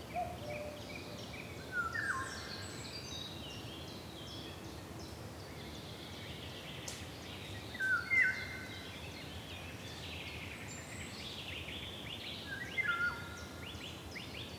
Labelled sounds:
Eurasian Golden Oriole (Oriolus oriolus)
- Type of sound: song